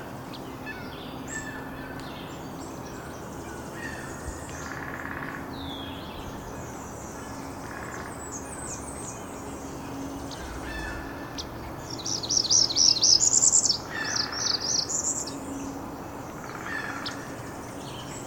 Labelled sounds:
Northern Parula (Setophaga americana)
- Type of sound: song